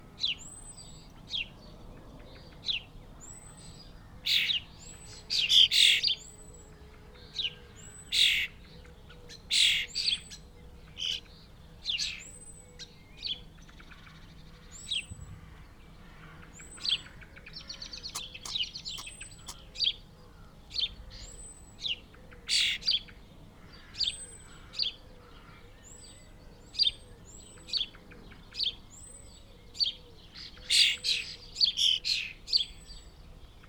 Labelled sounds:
Common Starling (Sturnus vulgaris)
- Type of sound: call, flight call
- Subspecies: vulgaris
- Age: juvenile
- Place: Ryedale District (near Helperthorpe), North Yorkshire, England, United Kingdom
- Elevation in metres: 80
- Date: 2019-06-03 05:32